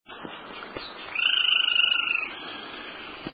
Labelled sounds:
Pale-bellied Tapaculo (Scytalopus griseicollis)
- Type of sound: call
- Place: Reserva El Malmo, Tunja, Boyaca, Colombia
- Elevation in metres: 2900
- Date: 2008-06-25 08:00